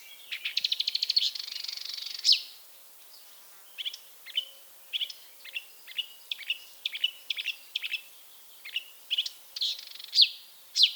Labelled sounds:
Marsh Warbler (Acrocephalus palustris)